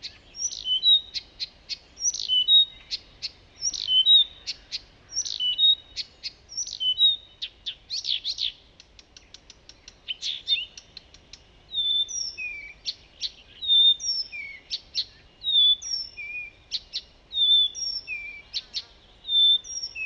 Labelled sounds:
Blyth's Reed Warbler (Acrocephalus dumetorum)
- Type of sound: song